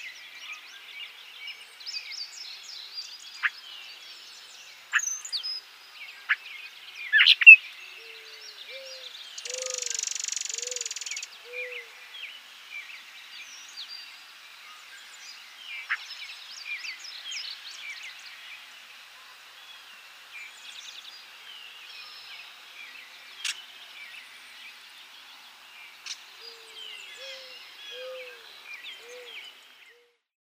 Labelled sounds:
Grey Catbird (Dumetella carolinensis)